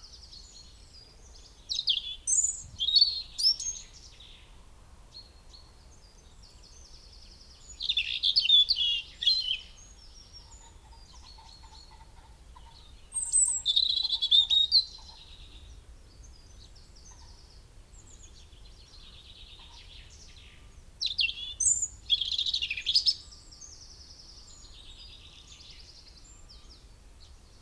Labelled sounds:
European Robin (Erithacus rubecula)
- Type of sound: song